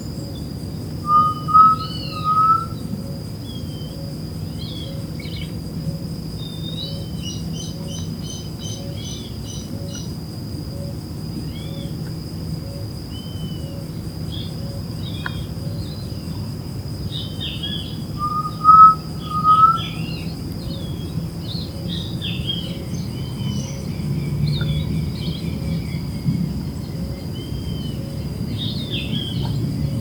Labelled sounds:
Undulated Tinamou (Crypturellus undulatus)
- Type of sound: song